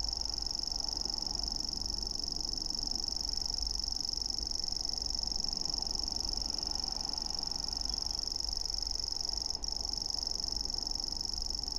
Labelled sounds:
Common Grasshopper Warbler (Locustella naevia)
- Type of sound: song